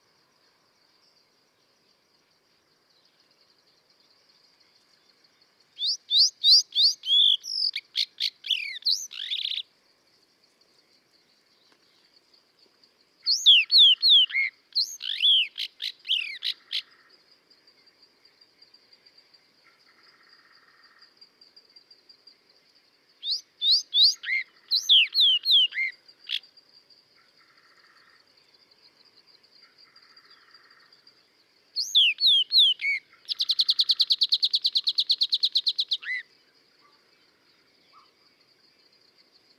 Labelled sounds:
Littoral Rock Thrush (Monticola imerina)
- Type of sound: song